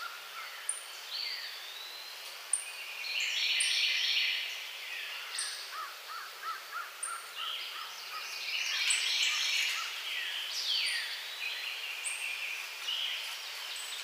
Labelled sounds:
Hooded Warbler (Setophaga citrina)
- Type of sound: call